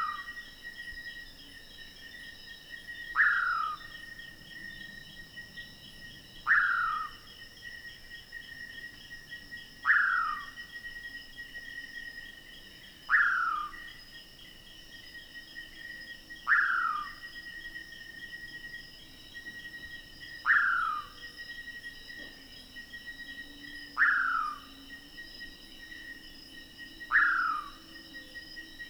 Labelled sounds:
Ocellated Poorwill (Nyctiphrynus ocellatus)
- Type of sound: song